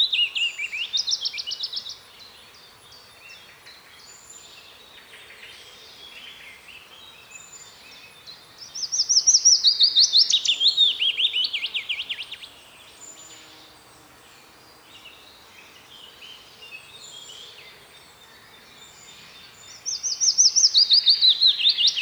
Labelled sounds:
Willow Warbler (Phylloscopus trochilus)
- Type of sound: song